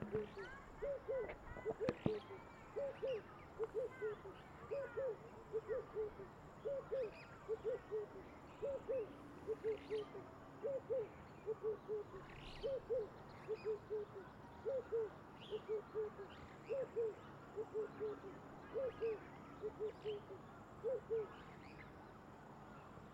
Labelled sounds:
Red-eyed Dove (Streptopelia semitorquata)
- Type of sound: song
- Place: Enashipai, Karagita, Nakuru County, Kenya
- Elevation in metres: 1900
- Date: 2015-10-16 17:00